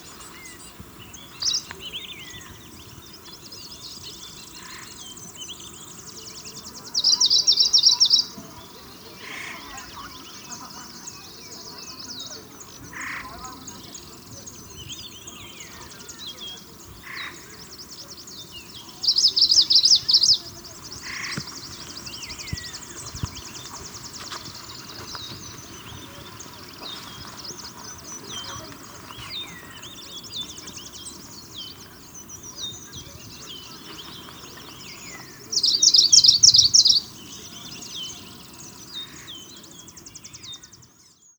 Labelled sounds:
Greenish Warbler (Phylloscopus trochiloides)
- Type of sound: song